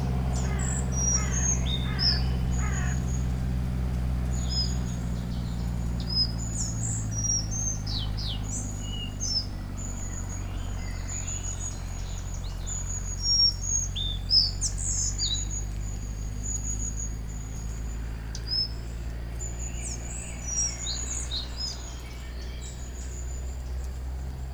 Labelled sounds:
Collared Flycatcher (Ficedula albicollis)